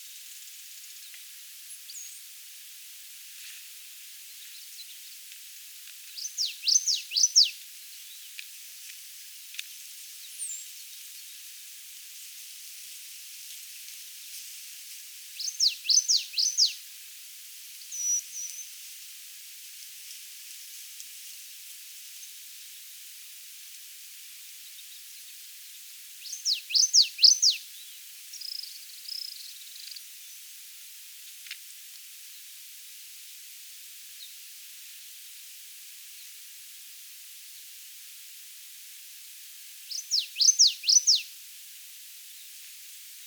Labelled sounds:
Common Yellowthroat (Geothlypis trichas)
- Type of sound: song